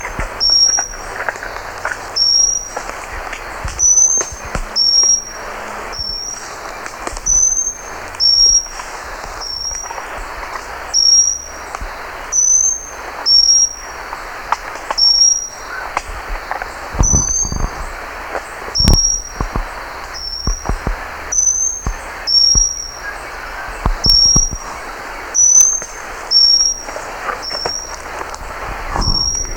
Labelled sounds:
Pygmy Cupwing (Pnoepyga pusilla)
- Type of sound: song
- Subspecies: everetti
- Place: Flores, Ruteng, Indonesia
- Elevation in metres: 1350
- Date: 1997-08-13